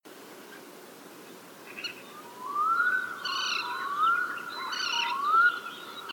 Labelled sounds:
Black-throated Loon (Gavia arctica)
- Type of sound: song
- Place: Hällögern; Västerbotten, Sweden
- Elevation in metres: 0
- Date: 2018-07-19 04:30
- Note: Distant bird in song, just after dawn. Recorded by unnattended Parabol, which was left out at sunrise for three hours